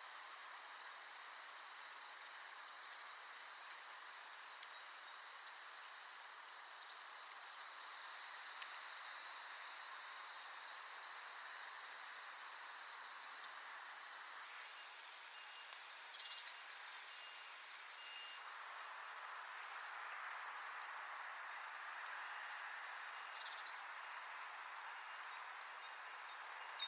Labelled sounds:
Long-tailed Tit (Aegithalos caudatus)
- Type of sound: flight call